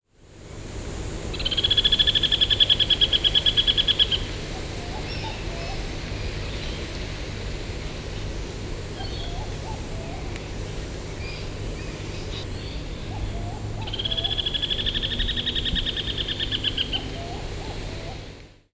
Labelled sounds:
Forest Kingfisher (Todiramphus macleayii)
- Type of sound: song
- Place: Byfield, Livingstone Shire, Queensland, Australia
- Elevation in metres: 30
- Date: 2022-02-20 08:30